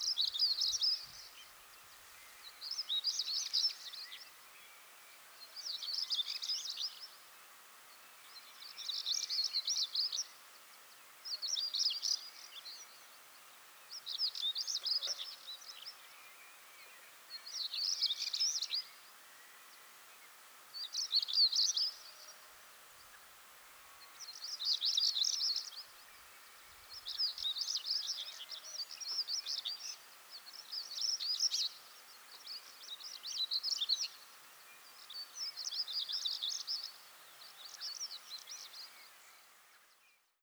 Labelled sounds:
European Stonechat (Saxicola rubicola)
- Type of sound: song